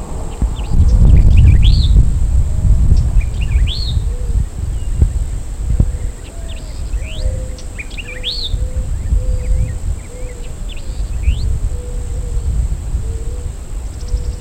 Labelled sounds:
White-eyed Vireo (Vireo griseus)
- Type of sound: song